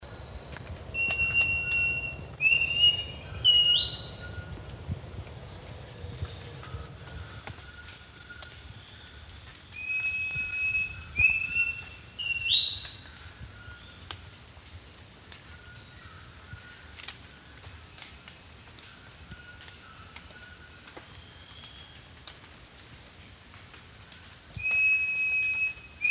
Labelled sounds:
Brown-winged Schiffornis (Schiffornis turdina)
- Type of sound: song
- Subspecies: amazonum
- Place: Orellana: 'Maxus' road km 37 (27 km SSE Pompeya), Ecuador
- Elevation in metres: 250
- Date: 1994-07-02 07:35